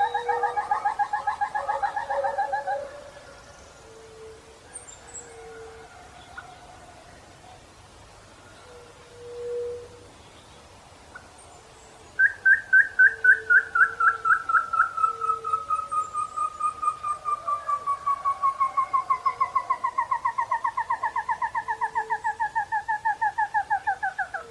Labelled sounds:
Slaty Bristlefront (Merulaxis ater)
- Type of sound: song